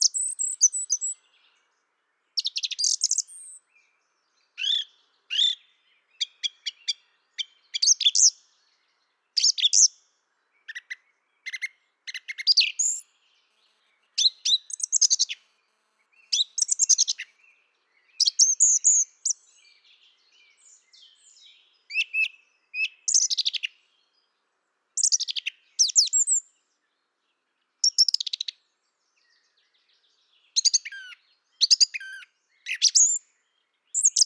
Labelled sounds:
Song Thrush (Turdus philomelos)
- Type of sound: song